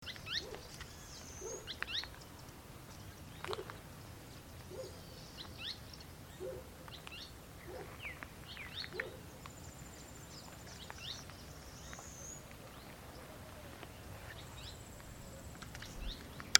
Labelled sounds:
Azara's Spinetail (Synallaxis azarae)
- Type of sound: song
- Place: Guatapé, Antioquia, Colombia
- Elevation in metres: 1900
- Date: 2014-01-06 07:44
- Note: Individual foraging in the bushes